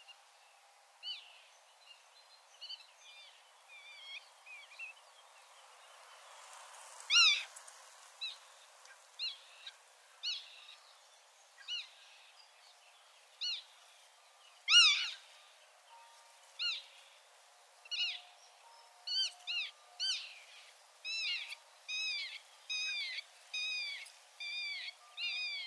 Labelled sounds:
Black-tailed Godwit (Limosa limosa)